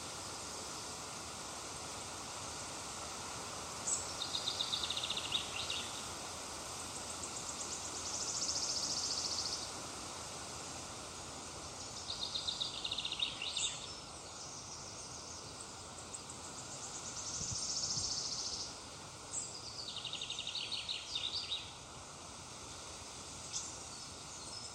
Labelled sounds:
Wood Warbler (Phylloscopus sibilatrix)
- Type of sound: song